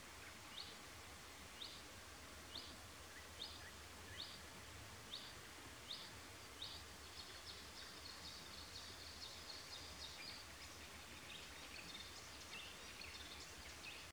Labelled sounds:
Marsh Warbler (Acrocephalus palustris)
- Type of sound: song